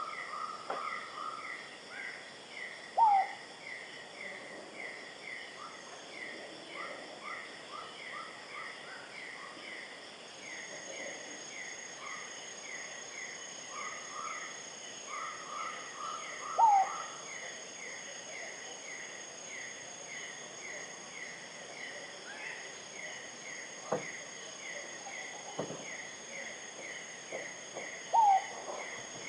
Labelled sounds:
Collared Scops Owl (Otus lettia)
- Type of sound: song